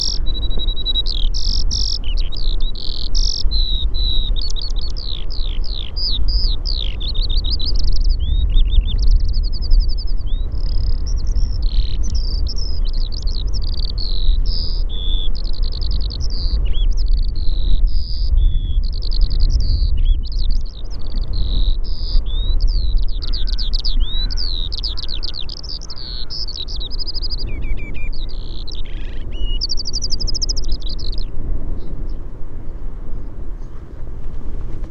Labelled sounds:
Eurasian Skylark (Alauda arvensis)
- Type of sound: imitation, song
- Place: Tory Island, County Donegal, County Donegal, Ireland
- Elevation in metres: 10
- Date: 2021-06-05 13:00
- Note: Mimicry of Eurasian oystercatcher